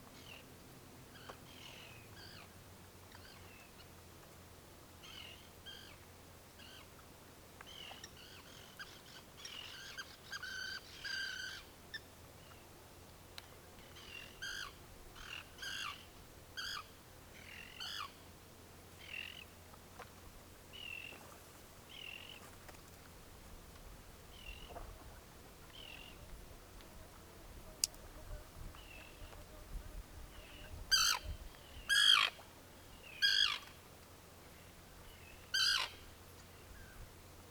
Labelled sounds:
Common Tern (Sterna hirundo)